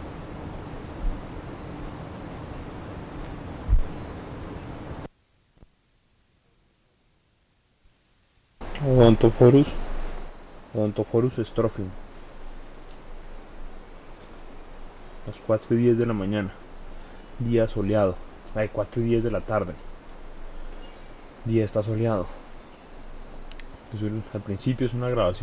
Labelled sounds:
Gorgeted Wood Quail (Odontophorus strophium)